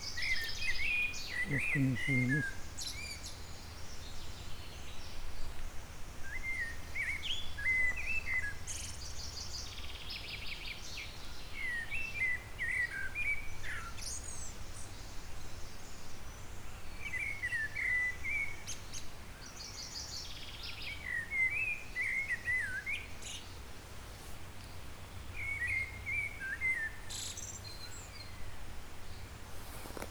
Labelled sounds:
Common Blackbird (Turdus merula)
- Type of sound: song